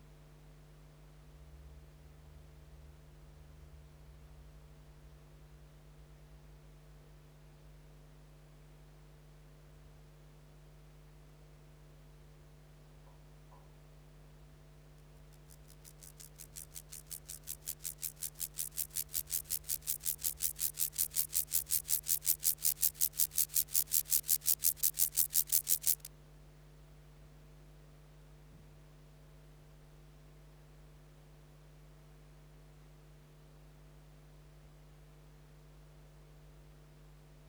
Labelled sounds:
Heath Grasshopper (Chorthippus vagans)
- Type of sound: calling song
- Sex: male
- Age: adult
- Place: Pont-de-Barret, France
- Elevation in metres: 283
- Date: 2009-08-07 17:14
- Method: studio recording